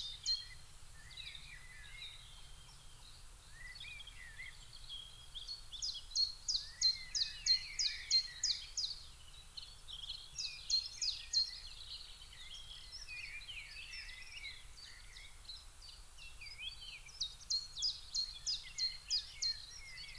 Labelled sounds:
Common Chiffchaff (Phylloscopus collybita)
- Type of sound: song